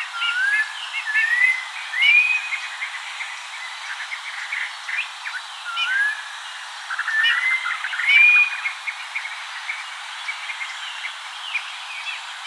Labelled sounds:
Tanzanian Illadopsis (Illadopsis distans)